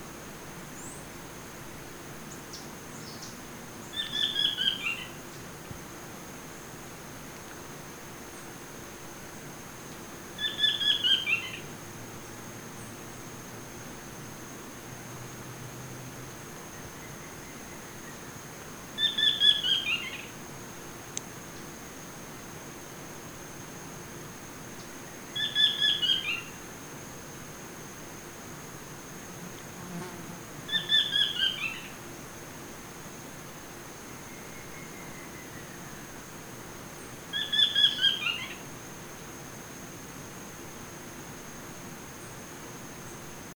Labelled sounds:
Buff-throated Foliage-gleaner (Automolus ochrolaemus)
- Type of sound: song